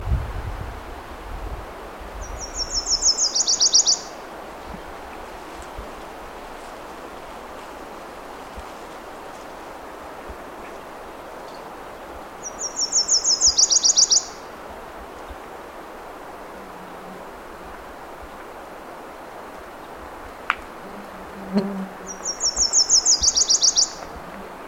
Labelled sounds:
Nashville Warbler (Leiothlypis ruficapilla)
- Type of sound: song
- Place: Katahdin Woods & Waters National Monument, Sandbank Camp area, Penobscot County, Maine, United States
- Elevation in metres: 220
- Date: 2017-06-14 09:15
- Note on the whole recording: Recorded in spruces along the road about 200 m west of Sandbank campsite. Equipment: Sony PCM-M10 recorder and a Sennheiser ME67 microphone. Edits: trimmed and normalized to -3 dB